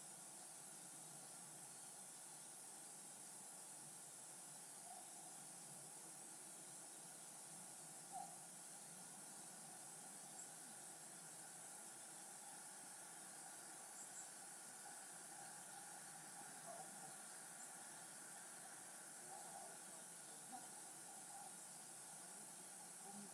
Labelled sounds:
Goldcrest (Regulus regulus)
- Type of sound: call